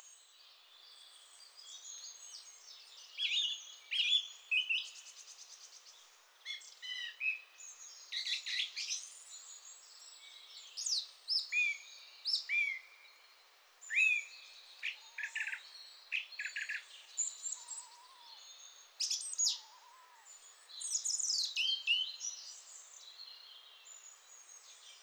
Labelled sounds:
Song Thrush (Turdus philomelos)
- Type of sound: song
- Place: F44 - LA-CHAPELLE-SUR-ERDRE, center, France
- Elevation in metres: 30
- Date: 2024-01-01 08:36